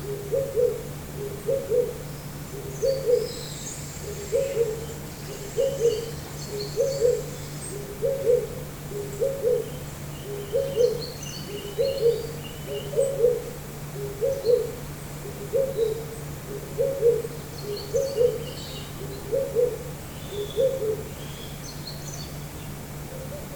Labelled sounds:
Red-eyed Dove (Streptopelia semitorquata)